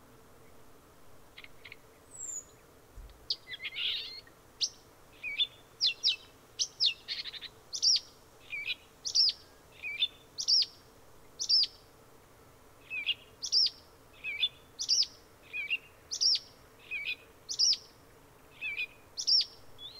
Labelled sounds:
Blyth's Reed Warbler (Acrocephalus dumetorum)